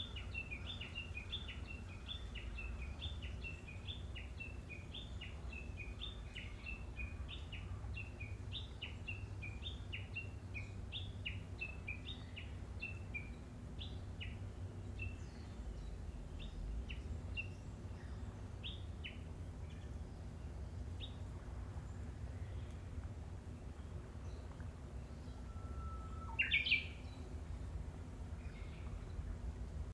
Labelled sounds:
Japanese Bush Warbler (Horornis diphone)
- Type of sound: song